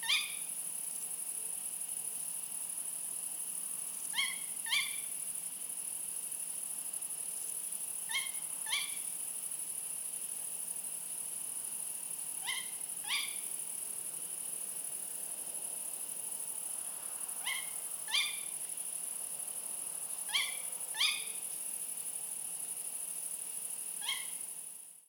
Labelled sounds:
Tawny Owl (Strix aluco)
- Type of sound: call